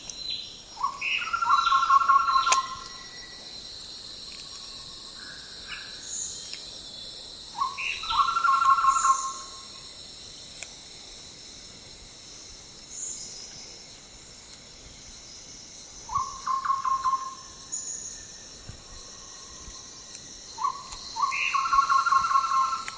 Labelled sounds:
Chestnut-rumped Babbler (Stachyris maculata)
- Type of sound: song
- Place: Rainforest Discovery Center, Sepilok, Sabah, Borneo, Malaysia
- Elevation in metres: 20
- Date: 2015-08-13 11:00